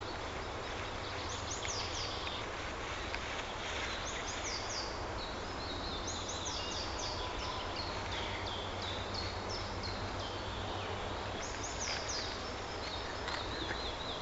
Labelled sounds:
Eurasian Blue Tit (Cyanistes caeruleus)
- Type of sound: call
- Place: Russian Federation Urzhumka, Russian Federation
- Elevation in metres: 100
- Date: 2012-04-28